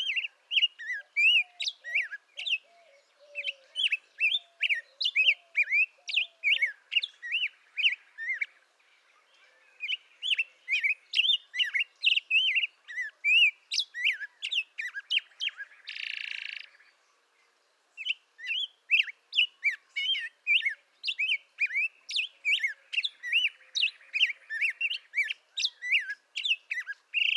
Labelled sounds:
Black-headed Grosbeak (Pheucticus melanocephalus)
- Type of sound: song